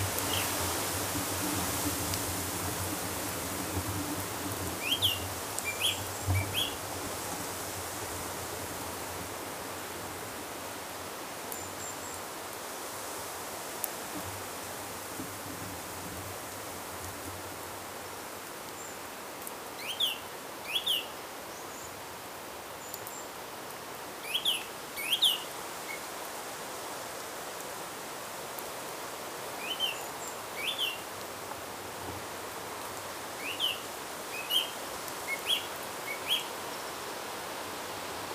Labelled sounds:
Song Thrush (Turdus philomelos)
- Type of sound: song